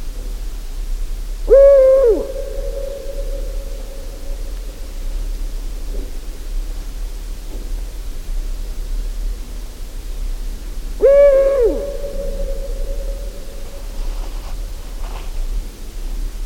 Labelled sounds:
Eurasian Eagle-Owl (Bubo bubo)